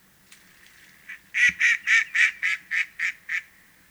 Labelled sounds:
Mallard (Anas platyrhynchos)
- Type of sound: call
- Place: Suedsee, Laupheim, Biberach, Tübingen, Baden-Württemberg, Germany
- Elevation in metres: 500
- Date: 2023-10-07 19:12